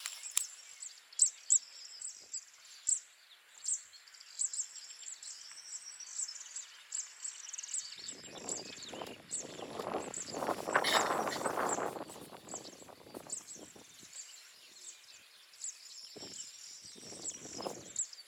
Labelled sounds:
Zitting Cisticola (Cisticola juncidis)
- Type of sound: song
- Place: Campo de Gibraltar (near Pedro Valiente), Cádiz, Andalusia, Spain
- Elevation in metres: 0
- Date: 2022-04-22 11:00